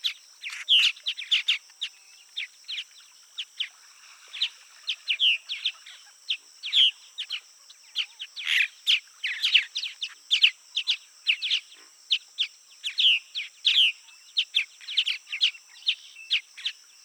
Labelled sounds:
Purple Martin (Progne subis)
- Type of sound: call